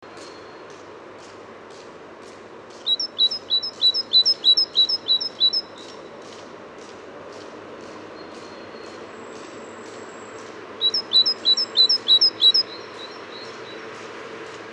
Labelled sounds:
Great Tit (Parus major)
- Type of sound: song
- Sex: male
- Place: Paris, Arrondissement de Paris, Île-de-France, France
- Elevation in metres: 50
- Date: 2020-03-07 10:30